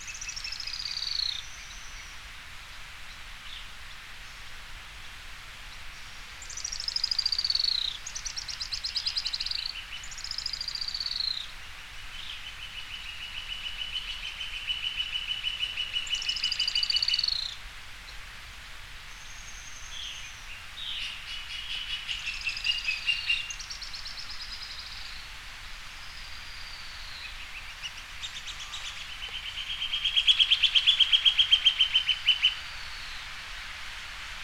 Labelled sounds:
Planalto Woodcreeper (Dendrocolaptes platyrostris)